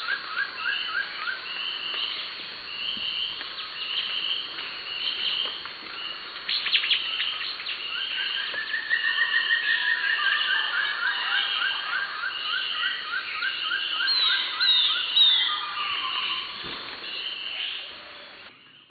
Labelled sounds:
Dusky-capped Woodcreeper (Lepidocolaptes fuscicapillus)
- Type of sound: song